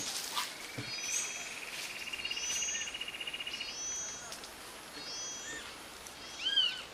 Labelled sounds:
Amazonian Streaked Antwren (Myrmotherula multostriata)
- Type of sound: call
- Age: adult
- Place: Sinop, Ponte do rio Teles Pires, Mato Grosso, Brazil
- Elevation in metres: 320
- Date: 2022-09-19 15:58
- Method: in the hand